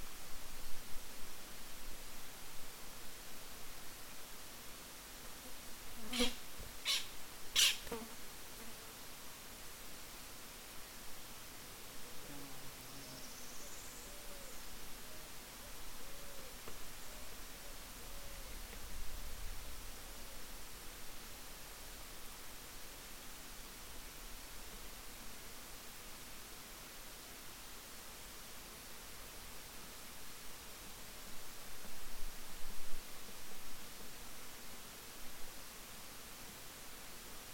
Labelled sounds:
Pale-crested Woodpecker (Celeus lugubris)
- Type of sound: call